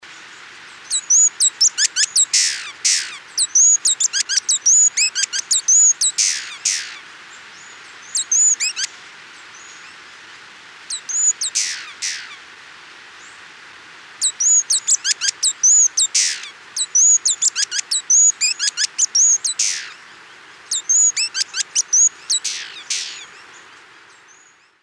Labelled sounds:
Dusky-throated Hermit (Phaethornis squalidus)
- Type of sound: song
- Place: Parque Nacional da Serra dos Órgãos. Vale do Garrafão, Brazil
- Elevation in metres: 500
- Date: 1999-06-28 07:45
- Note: Same place. Single bird perched very low on a dry twig. After playback